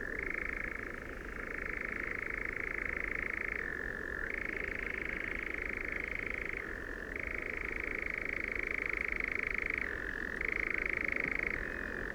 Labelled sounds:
European Nightjar (Caprimulgus europaeus)
- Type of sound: song
- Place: De Koog, Texel, Noord-Holland, Netherlands
- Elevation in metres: 10
- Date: 2016-06-10 23:00